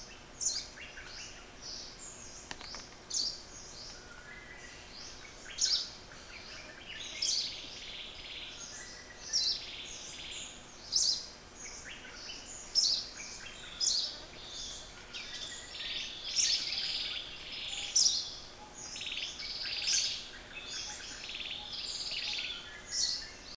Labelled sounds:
Two-barred Warbler (Phylloscopus plumbeitarsus)